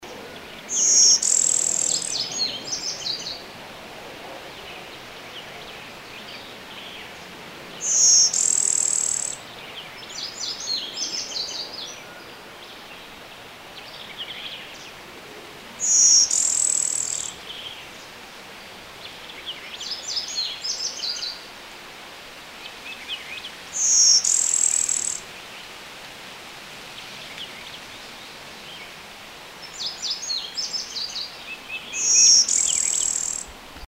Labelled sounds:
Blue-winged Warbler (Vermivora cyanoptera)
- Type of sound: song
- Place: Renovare Blvd, Oak Ridge, Tennessee, United States
- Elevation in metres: 240
- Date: 2013-05-24 07:30